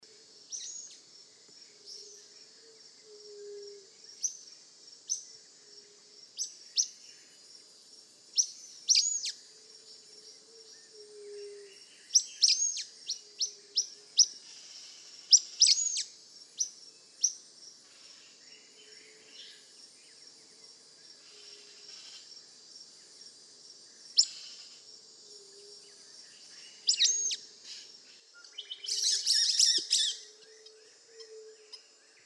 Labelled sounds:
Sulphur-bellied Flycatcher (Myiodynastes luteiventris)
- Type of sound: call
- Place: Arroyo La Aduana, Álamos, Sonora, Mexico
- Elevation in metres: 600
- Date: 2018-07-23 07:13
- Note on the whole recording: high chips and squeaky calls, then interval shortened at 0:28 and some excited calls, e.g., when chasing Rufous-backed Robin, with long gaps with nothing until 2:06, 2:39, and 2:59